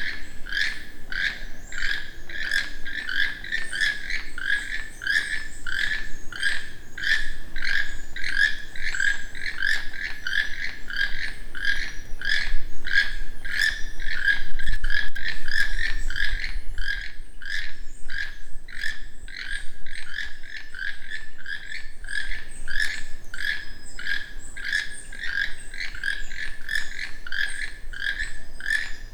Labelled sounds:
Keel-billed Toucan (Ramphastos sulfuratus)
- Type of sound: song